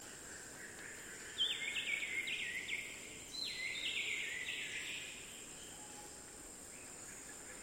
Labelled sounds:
African Emerald Cuckoo (Chrysococcyx cupreus)
- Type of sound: song
- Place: Parc National du Banco, Ivory Coast
- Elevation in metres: 30
- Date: 2016-12-19 11:30
- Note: Unusual song for that species, given in that case every 3-5 minutes by the same individual for a long period of time. Usual song not heard